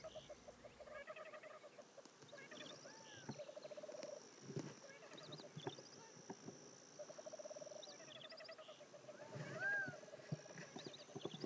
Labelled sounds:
Lesser Nighthawk (Chordeiles acutipennis)